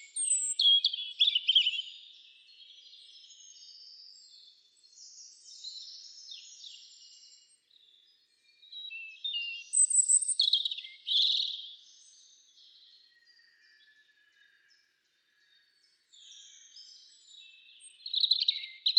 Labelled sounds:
European Robin (Erithacus rubecula)
- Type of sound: song